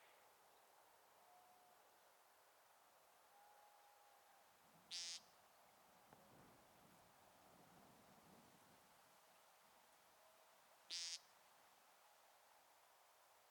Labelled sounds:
American Woodcock (Scolopax minor)
- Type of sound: call